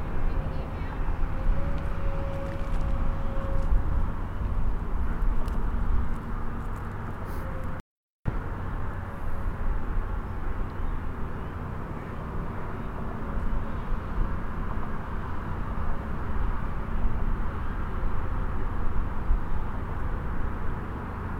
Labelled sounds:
Yellow-crowned Night Heron (Nyctanassa violacea)
- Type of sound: call